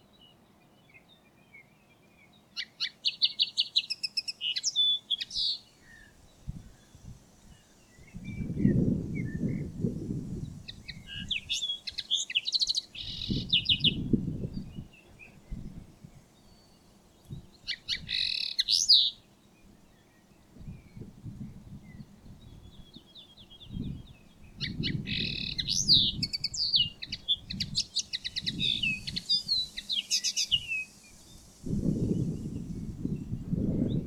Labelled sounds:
Common Linnet (Linaria cannabina)
- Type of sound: song